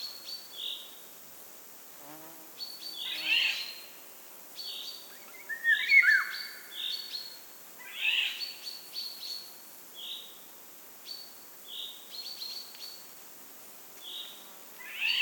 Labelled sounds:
Eurasian Golden Oriole (Oriolus oriolus)